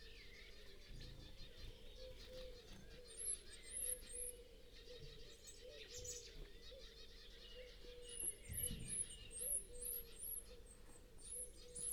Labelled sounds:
Eurasian Blue Tit (Cyanistes caeruleus)
- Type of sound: song